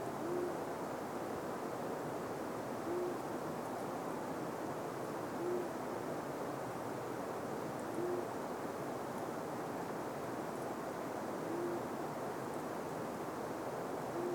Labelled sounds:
Long-eared Owl (Asio otus)
- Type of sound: song